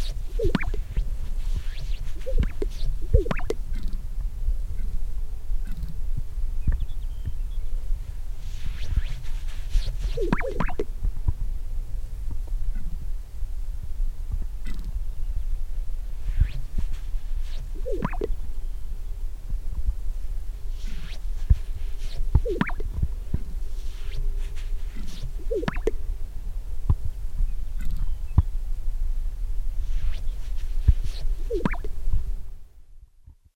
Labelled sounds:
Sage Grouse (Centrocercus urophasianus)
- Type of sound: lekking